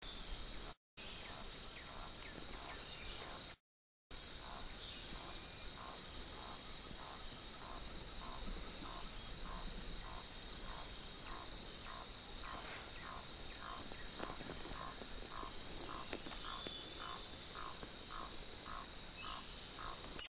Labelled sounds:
Crimson-rumped Toucanet (Aulacorhynchus haematopygus)
- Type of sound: song
- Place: El Talisman, San Vicente, Yariguies, Santander, Colombia
- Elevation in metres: 2000